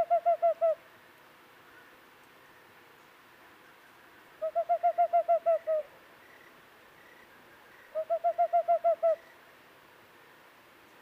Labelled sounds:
Whiskered Screech Owl (Megascops trichopsis)
- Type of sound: song